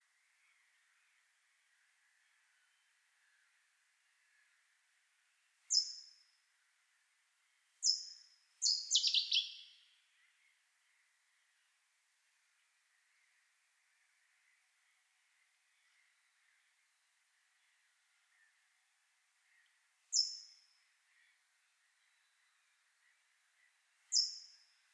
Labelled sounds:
Cetti's Warbler (Cettia cetti)
- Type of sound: Night song
- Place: Hensies, Hainaut, Région wallonne, Belgium
- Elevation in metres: 20
- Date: 2015-05-21 03:30
- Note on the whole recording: This bird makes a night song which is different of the day song. This is something of noted in the specialised bibliography but very difficult to highlight on field. you can compare this night song with the day song of the same bird with this link (XC249284)